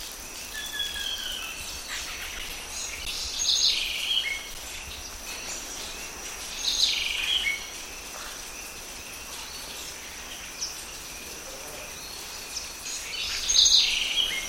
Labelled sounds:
House Wren (Troglodytes aedon)
- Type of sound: song
- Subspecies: clarus
- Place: Cordillera Escalera, San Martin, Peru
- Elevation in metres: 1100
- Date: 2014-05-19 08:30